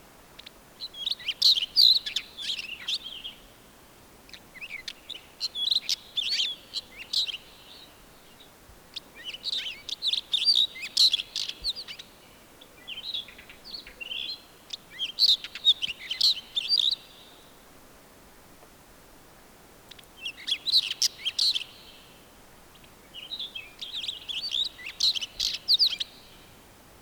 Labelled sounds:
Black Wheatear (Oenanthe leucura)
- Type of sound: song